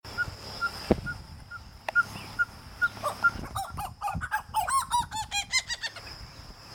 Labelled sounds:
Eastern Plantain-eater (Crinifer zonurus)
- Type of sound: call
- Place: Kisumu Lake Victoria, Kenya
- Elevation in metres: 11
- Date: 2023-04-15 09:00